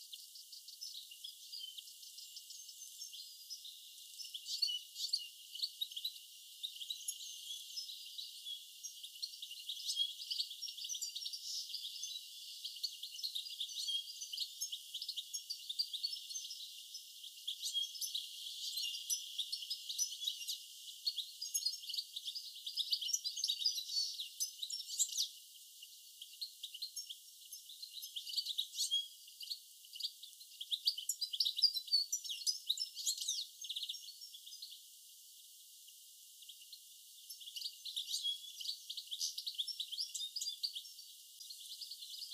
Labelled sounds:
European Goldfinch (Carduelis carduelis)